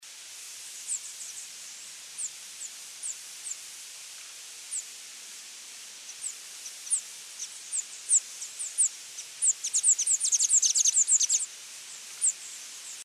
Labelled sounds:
Burnished-buff Tanager (Stilpnia cayana)
- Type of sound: song
- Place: Serra da Cantareira, Mairiporã, São Paulo, Brazil
- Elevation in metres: 950
- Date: 1999-10-10 17:10
- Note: DCB 288-7